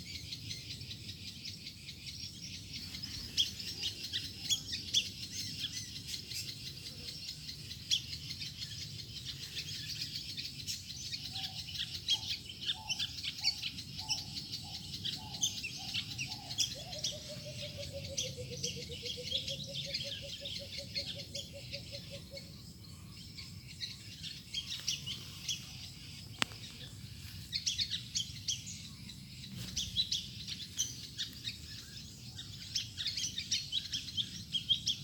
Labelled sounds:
Bar-breasted Honeyeater (Ramsayornis fasciatus)
- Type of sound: call